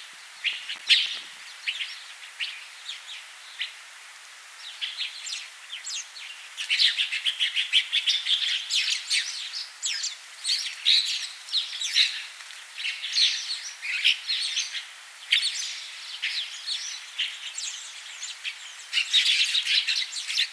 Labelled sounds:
Grey-crowned Rosy Finch (Leucosticte tephrocotis)
- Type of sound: call